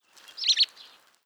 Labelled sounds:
Eurasian Tree Sparrow (Passer montanus)
- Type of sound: call
- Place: Tartu, Tartu City, Tartu maakond, Estonia
- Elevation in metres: 70
- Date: 2021-01-19 11:00
- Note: Slivi. HPF